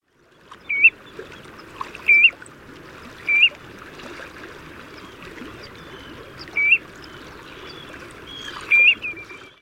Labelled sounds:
Common Ringed Plover (Charadrius hiaticula)
- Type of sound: call
- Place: Rihtniemi, Pyhäranta, Southwestern Finland, Finland
- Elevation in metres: 0
- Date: 2011-06-17 07:00